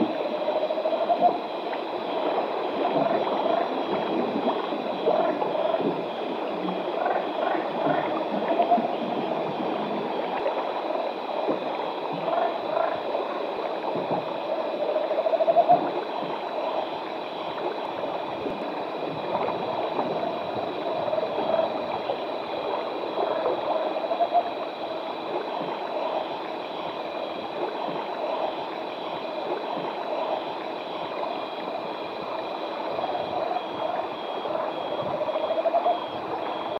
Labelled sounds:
Tropical Screech Owl (Megascops choliba)
- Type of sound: song